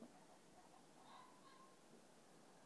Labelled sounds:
Common Pheasant (Phasianus colchicus)
- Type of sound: call, flight call, nocturnal flight call
- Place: Knott End-on-Sea, Fylde, Lancashire, England, United Kingdom
- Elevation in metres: 0
- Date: 2015-10-11 01:00